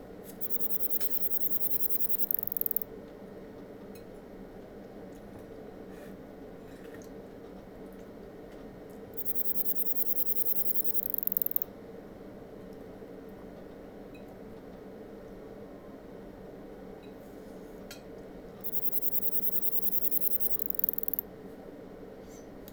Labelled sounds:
Platycleis affinis
- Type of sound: calling song
- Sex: male
- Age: adult
- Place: Strouma valley: 2 km N of Hursovo village, Bulgaria
- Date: 2008-07-08 20:10
- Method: studio recording